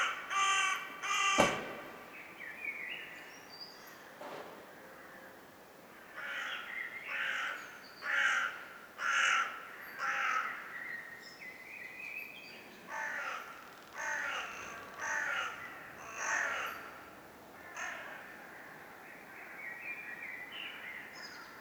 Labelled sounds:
Hooded Crow (Corvus cornix)
- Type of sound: call